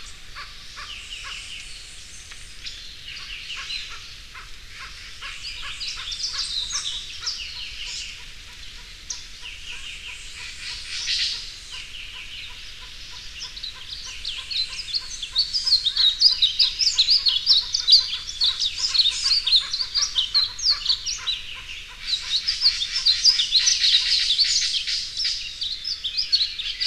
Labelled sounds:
Painted Bunting (Passerina ciris)
- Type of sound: song